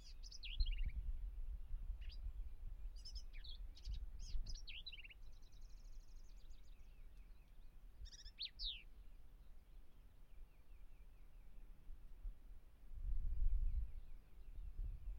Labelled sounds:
Black-capped Vireo (Vireo atricapilla)
- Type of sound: song